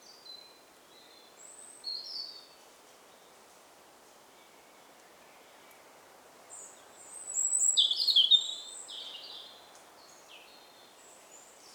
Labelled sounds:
European Robin (Erithacus rubecula)